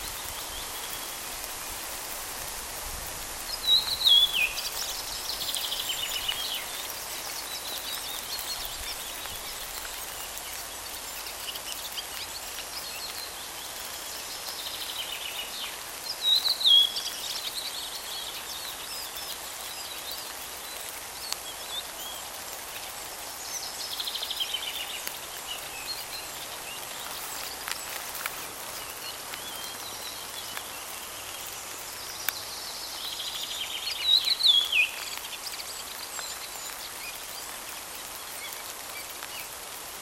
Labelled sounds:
Redwing (Turdus iliacus)
- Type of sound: song